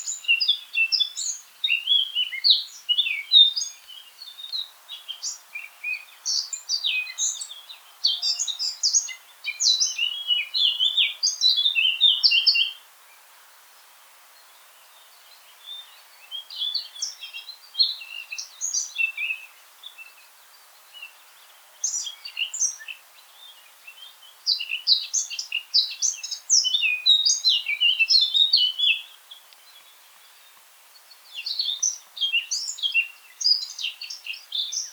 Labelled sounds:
Eurasian Blackcap (Sylvia atricapilla)
- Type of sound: song